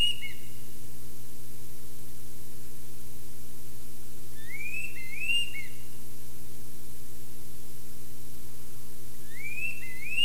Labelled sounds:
Bright-rumped Attila (Attila spadiceus)